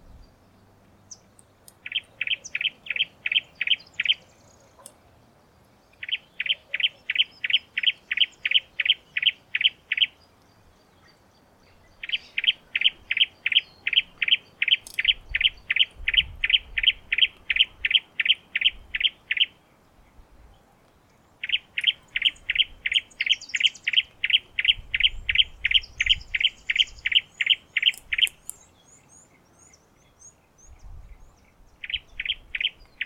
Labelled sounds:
Yellow-breasted Apalis (Apalis flavida)
- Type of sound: song